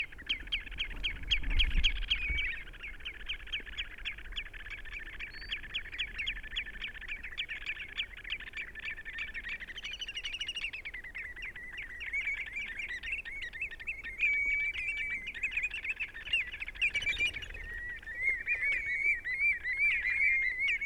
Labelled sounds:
Common Redshank (Tringa totanus)
- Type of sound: call
- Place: Dervaig, Argyll and Bute, United Kingdom
- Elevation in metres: 0
- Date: 2015-05-16 21:36